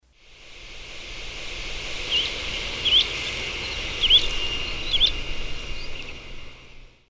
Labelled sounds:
Semipalmated Plover (Charadrius semipalmatus)
- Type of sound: flight call
- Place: Guayas: "Ecuasal", near Salinas, Santa Elena Peninsula, Ecuador
- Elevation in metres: 10